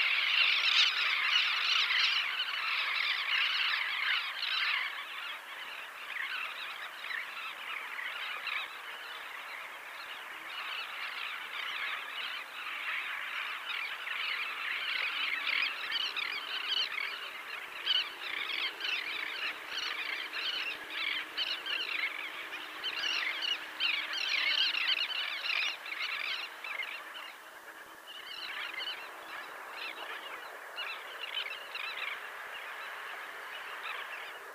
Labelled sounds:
Elegant Tern (Thalasseus elegans)
- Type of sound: call